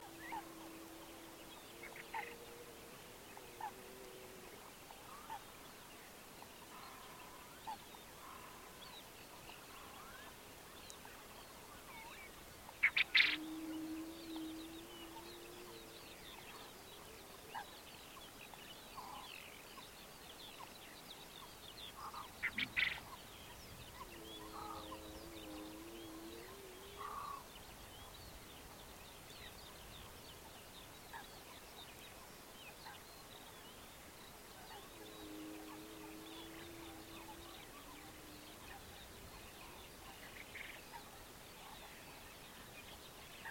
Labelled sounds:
Japanese Quail (Coturnix japonica)
- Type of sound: nocturnal flight call
- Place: Bayankhongor, Mongolia
- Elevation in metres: 1200
- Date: 2017-05-26 03:40